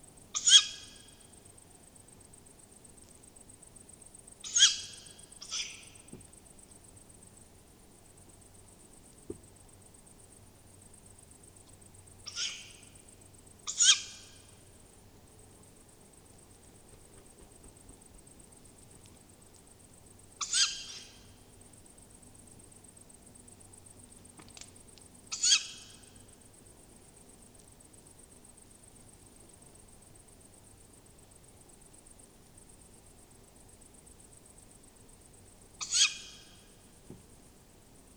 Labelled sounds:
Ural Owl (Strix uralensis)